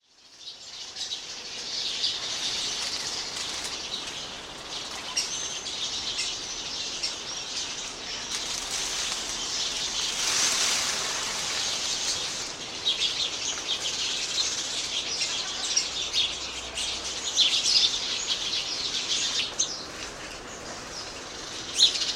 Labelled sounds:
House Sparrow (Passer domesticus)
- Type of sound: call
- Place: Estuário do Âncora, Caminha, Viana do Castelo, Portugal
- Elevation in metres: 0
- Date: 2023-07-08 21:16
- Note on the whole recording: Recording performed simultaneously with another Voice Tracer model